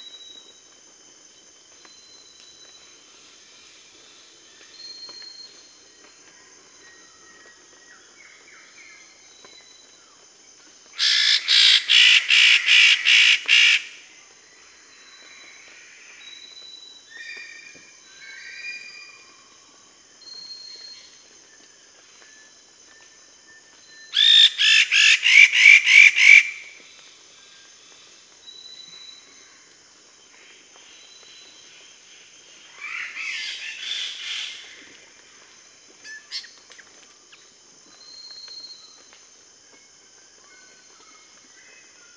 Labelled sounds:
Standardwing (Semioptera wallacii)
- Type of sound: song